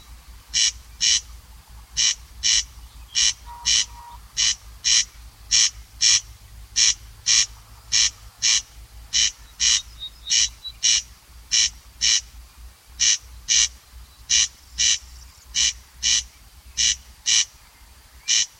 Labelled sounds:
Corn Crake (Crex crex)
- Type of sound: song